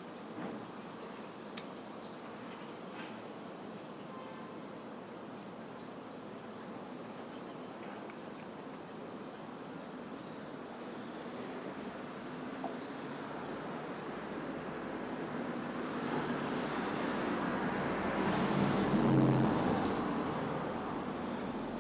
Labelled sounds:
Common Swift (Apus apus)
- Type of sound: call